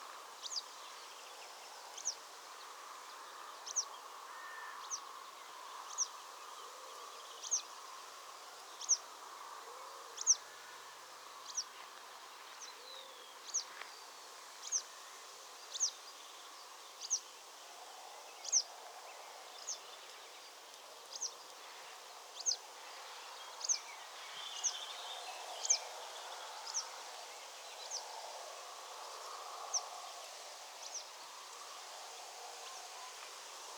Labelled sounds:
Western Yellow Wagtail (Motacilla flava)
- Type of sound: flight call
- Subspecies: flava
- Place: Davron, Yvelines, Île-de-France, France
- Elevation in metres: 110
- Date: 2020-04-25 07:00